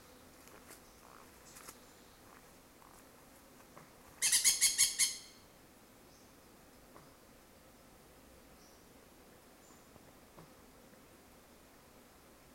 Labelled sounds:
Maroon-bellied Parakeet (Pyrrhura frontalis)
- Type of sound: call, flight call
- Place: Parque Provincial Cruce Caballero, San Pedro, Misiones, Argentina
- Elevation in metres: 615
- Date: 2012-05-17 09:45
- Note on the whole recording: Distance to mic. 10m. Perched call of single bird, then flushed/flight calls of 2-3. Open old growth Atlantic forest